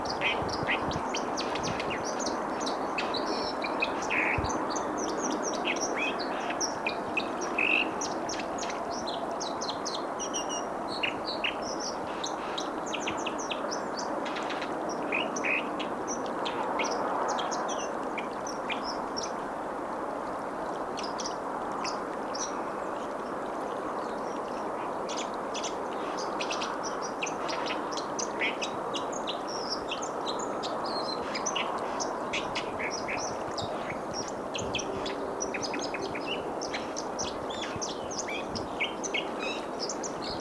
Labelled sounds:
White-throated Dipper (Cinclus cinclus)
- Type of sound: song
- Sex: male
- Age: adult
- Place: Pürgg-Trautenfels, Liezen District, Styria, Austria
- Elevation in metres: 650
- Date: 2022-01-25 16:30